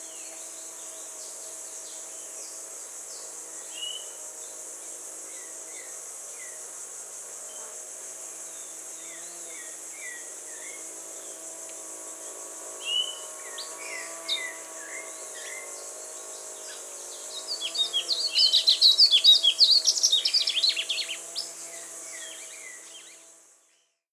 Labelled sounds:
Grey Seedeater (Sporophila intermedia)
- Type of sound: song